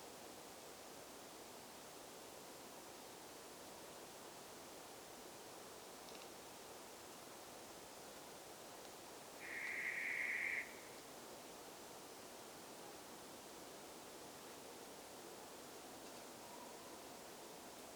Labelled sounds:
Western Barn Owl (Tyto alba)
- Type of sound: nocturnal flight call